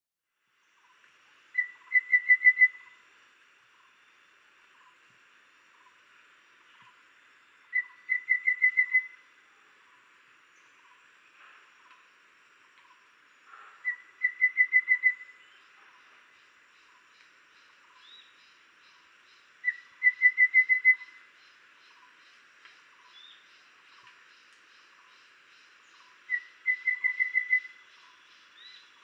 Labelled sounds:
Golden Babbler (Cyanoderma chrysaeum)
- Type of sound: song
- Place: Old road area. Fraser's Hill (Bukit Fraser), Pahang, Malaysia
- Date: 2014-05-26 17:00